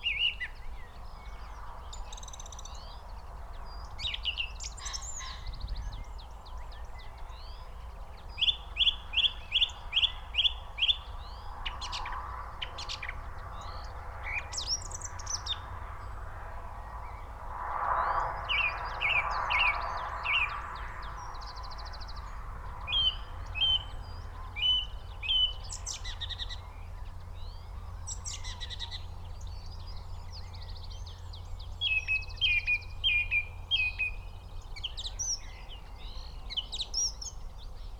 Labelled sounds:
Song Thrush (Turdus philomelos)
- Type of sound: song